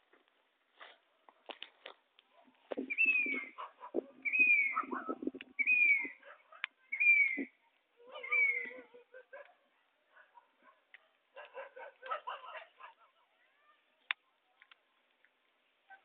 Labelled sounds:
Grey-bellied Cuckoo (Cacomantis passerinus)
- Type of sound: call